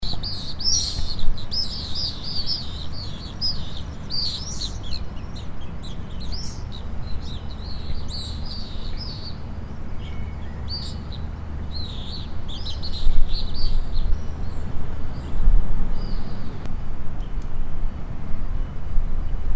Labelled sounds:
Pallid Swift (Apus pallidus)
- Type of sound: call, flight call
- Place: Ajman, Ajman, United Arab Emirates
- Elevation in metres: 10
- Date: 2016-04-29 06:30
- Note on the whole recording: Birds at nesting site while feeding feldge through small hole on roof tiles